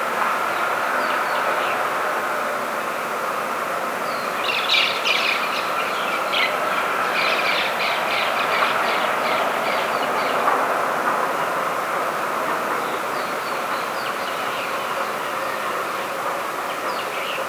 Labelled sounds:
Social Flycatcher (Myiozetetes similis)